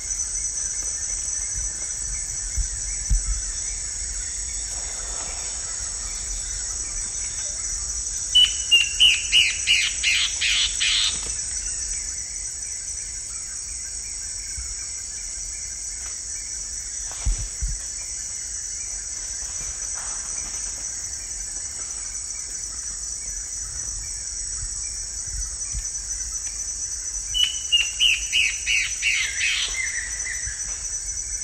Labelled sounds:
Peruvian Warbling Antbird (Hypocnemis peruviana)
- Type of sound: song